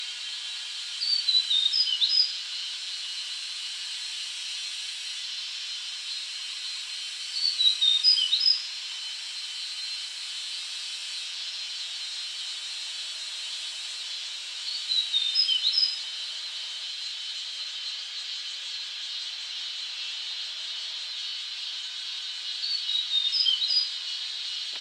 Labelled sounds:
Huet's Fulvetta (Alcippe hueti)
- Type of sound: song
- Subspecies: hueti
- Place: 圣堂山风景区(SenTongSan Senic Area), Laibin, Guangxi, China
- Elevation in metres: 1700
- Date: 2022-07-27 09:07